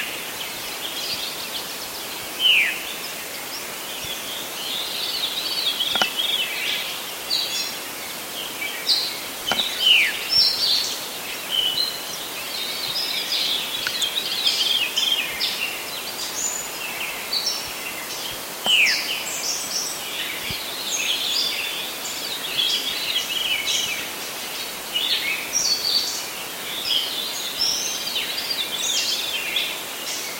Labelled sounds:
Veery (Catharus fuscescens)